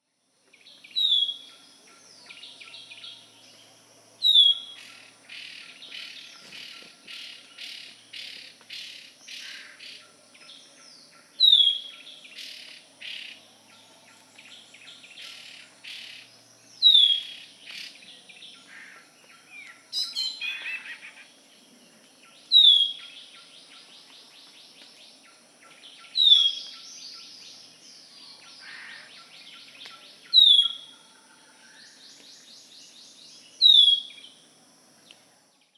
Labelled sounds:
Malayan Black-capped Babbler (Pellorneum nigrocapitatum)
- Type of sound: call, song
- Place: Ulu Muda, Kedah (nr Earth Lodge), Malaysia
- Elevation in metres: 120
- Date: 2018-03-22 08:30